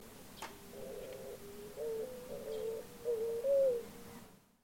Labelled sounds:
West Peruvian Dove (Zenaida meloda)
- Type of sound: song
- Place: San Pedro de Atacama, El Loa, Antofagasta, Chile
- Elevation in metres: 2400
- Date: 2019-10-16 08:30